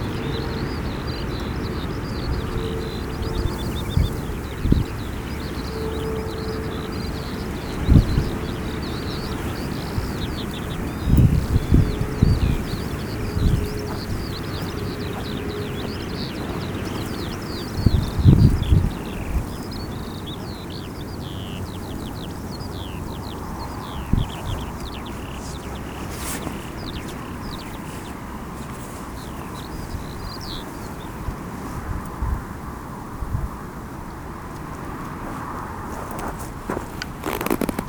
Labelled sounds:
Eurasian Skylark (Alauda arvensis)
- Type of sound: song